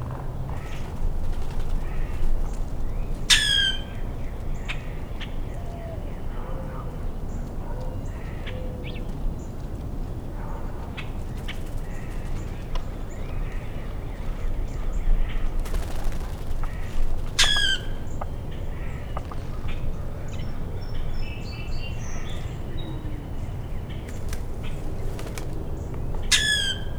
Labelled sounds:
Common Grackle (Quiscalus quiscula)
- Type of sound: call
- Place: Elkins Park, United States
- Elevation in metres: 50
- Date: 2013-03-09 09:00